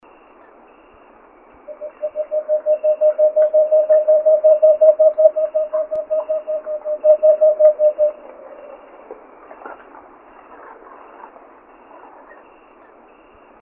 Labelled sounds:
Cinnamon Screech Owl (Megascops petersoni)
- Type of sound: song
- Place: ECOAN Lodge, Abra Patricia, Peru
- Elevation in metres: 2300
- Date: 2010-12-29